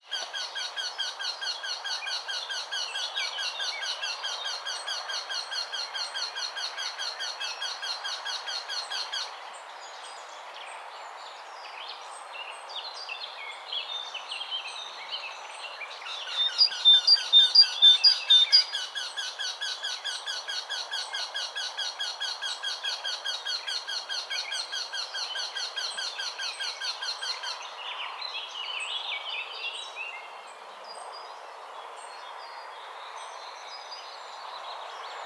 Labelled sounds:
Eurasian Wryneck (Jynx torquilla)
- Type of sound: song
- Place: Main-Kinzig-Kreis (near Maintal), Darmstadt, Hessen, Germany
- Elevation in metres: 120
- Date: 2022-04-23 08:00